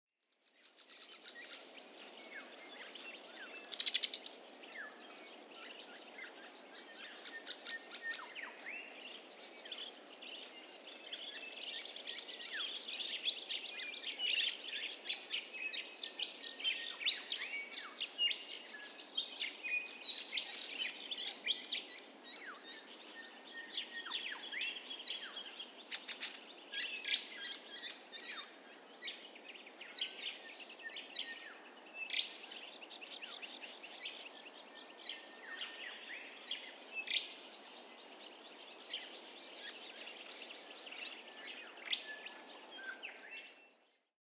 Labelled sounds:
Rufous Songlark (Cincloramphus mathewsi)
- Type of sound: call, song
- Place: Murrawombie, Bogan Shire Council, New South Wales, Australia
- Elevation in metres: 160
- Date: 2020-09-01 08:00
- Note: Chatter call followed by song in background